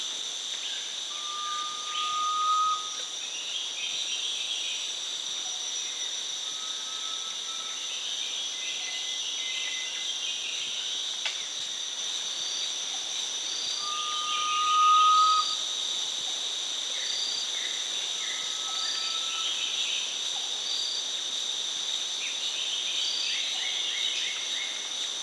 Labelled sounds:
Garnet Pitta (Erythropitta granatina)
- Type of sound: song
- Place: Jerantut District (near Kuala Tahan), Pahang, Malaysia
- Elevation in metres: 110
- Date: 1984-04-29 11:00
- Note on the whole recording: Two birds on forest floor with dense, tangled rattans. In forest between Gua Telinga and Belau Hide